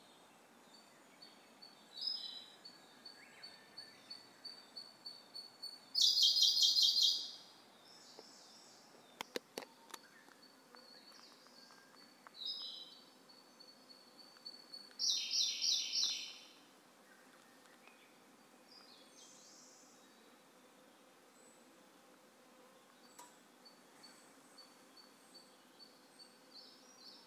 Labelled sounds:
Siberian Blue Robin (Larvivora cyane)
- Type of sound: song